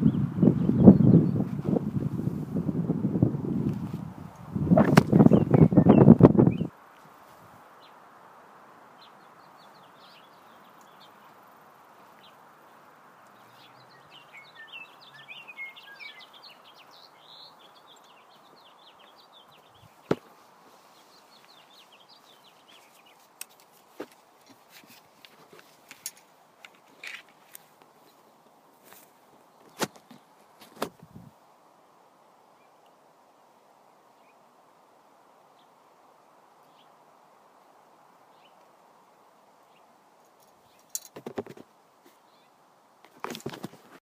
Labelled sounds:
Scott's Oriole (Icterus parisorum)
- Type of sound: song